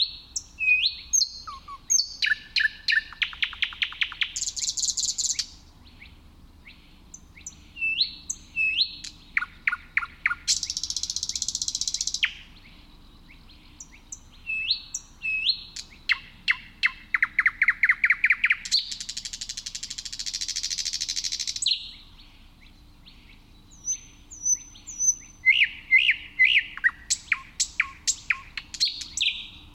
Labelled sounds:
Thrush Nightingale (Luscinia luscinia)
- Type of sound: song